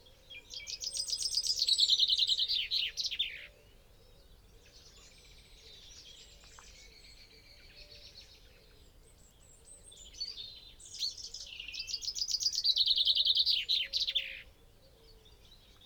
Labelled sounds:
Common Chaffinch (Fringilla coelebs)